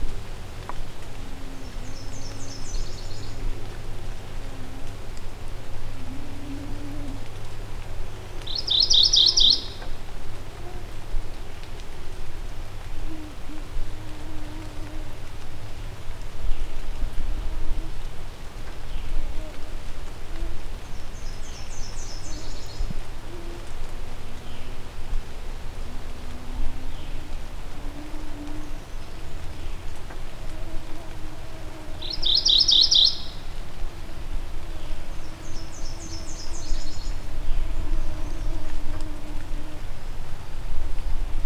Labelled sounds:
Mourning Warbler (Geothlypis philadelphia)
- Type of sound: song